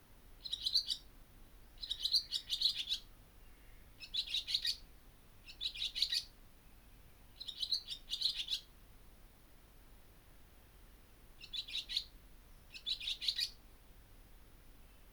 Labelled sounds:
Barn Swallow (Hirundo rustica)
- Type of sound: song